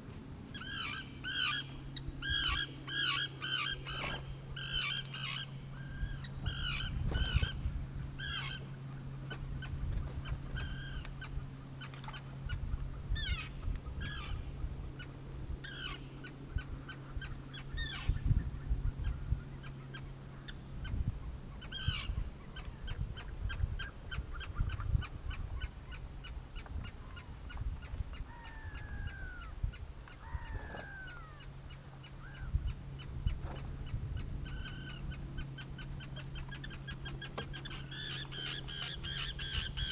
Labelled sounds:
Common Tern (Sterna hirundo)